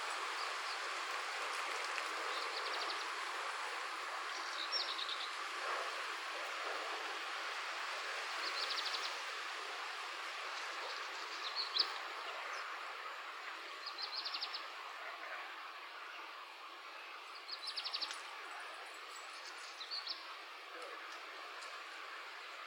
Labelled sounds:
Black Redstart (Phoenicurus ochruros)